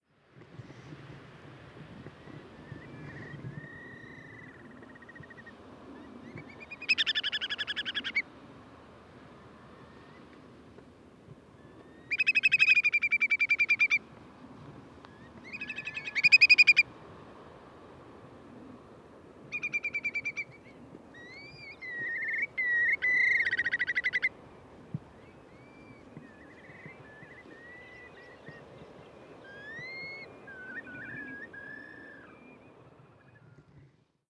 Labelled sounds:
Eurasian Whimbrel (Numenius phaeopus)
- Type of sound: flight call
- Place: Tacumshane, Wexford, County Wexford, Ireland
- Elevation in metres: 0
- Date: 2022-04-19 19:00